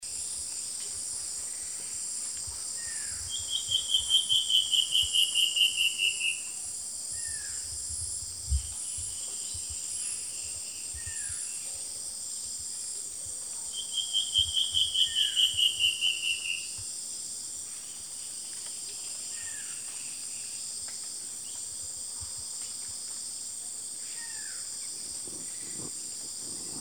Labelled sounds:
Black-faced Antbird (Myrmoborus myotherinus)
- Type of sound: song
- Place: Sacha Lodge, Sucumbios, Ecuador
- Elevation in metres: 250
- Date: 2007-02-16 16:50
- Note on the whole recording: Response to playback from unseen bird about 2m up in dense understory of transitional humid forest